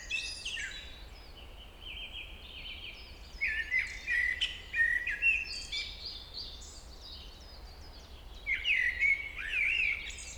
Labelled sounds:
Common Blackbird (Turdus merula)
- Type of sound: song